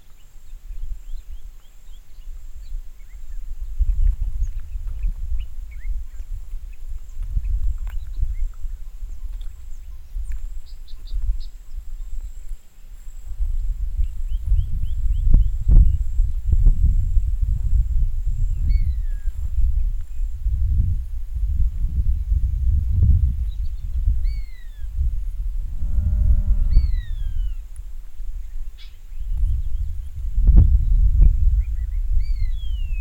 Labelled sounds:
Sooty Chat (Myrmecocichla nigra)